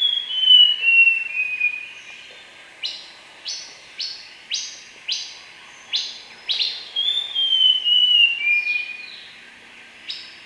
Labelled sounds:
Moustached Babbler (Malacopteron magnirostre)
- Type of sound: song